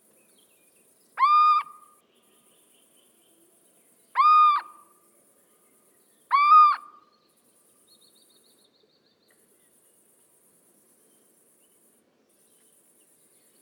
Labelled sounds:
Little Owl (Athene noctua)
- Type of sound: song